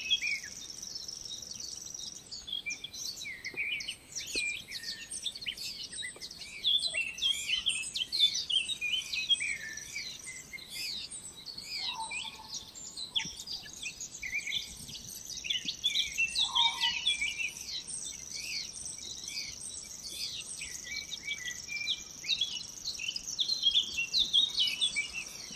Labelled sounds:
Common Grasshopper Warbler (Locustella naevia)
- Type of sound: song